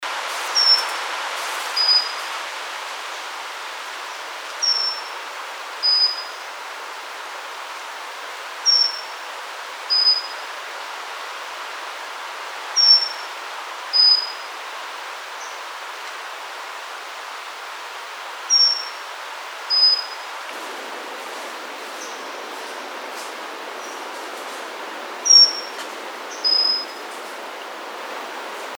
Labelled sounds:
Pygmy Cupwing (Pnoepyga pusilla)
- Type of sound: song
- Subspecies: annamensis
- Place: Trail to Mt Bidoup peak, Dalat, Vietnam
- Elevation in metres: 2100
- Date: 2014-03-05 12:30